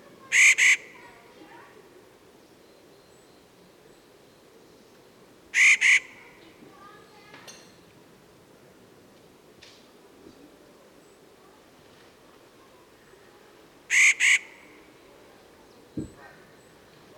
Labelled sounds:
Clark's Nutcracker (Nucifraga columbiana)
- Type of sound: call